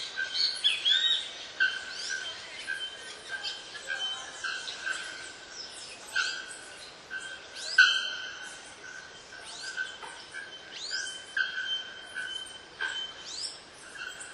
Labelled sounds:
Bare-throated Bellbird (Procnias nudicollis)
- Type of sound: song